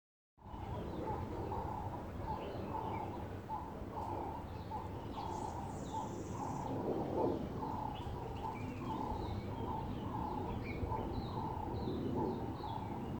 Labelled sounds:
Ring-necked Dove (Streptopelia capicola)
- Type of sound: call
- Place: East Rand (near Kempton Park), East Rand, Gauteng, South Africa
- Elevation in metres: 1700
- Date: 2018-10-13 14:30